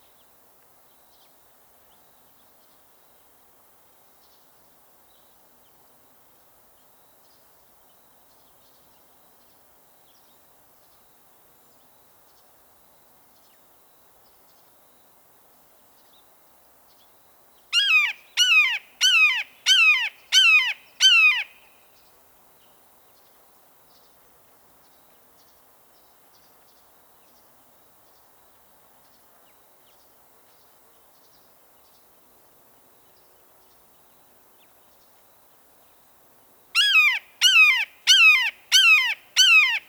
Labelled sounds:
Red-shouldered Hawk (Buteo lineatus)
- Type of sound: call